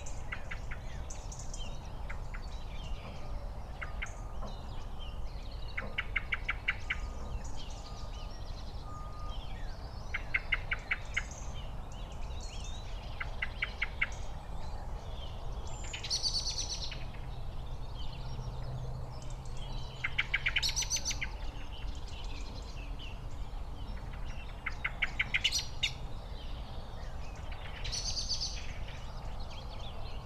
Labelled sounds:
Common Blackbird (Turdus merula)